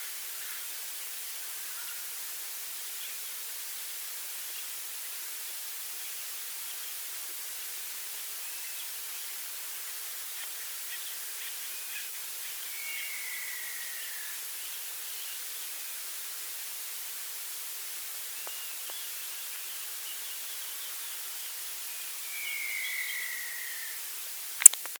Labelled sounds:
Montezuma Quail (Cyrtonyx montezumae)
- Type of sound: song